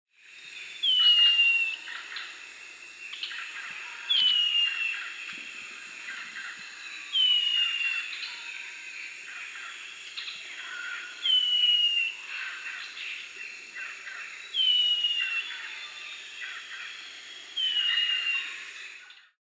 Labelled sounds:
Collared Gnatwren (Microbates collaris)
- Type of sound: song
- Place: Mozeskreek area, W Suriname, Suriname
- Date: 2014-03-14 07:30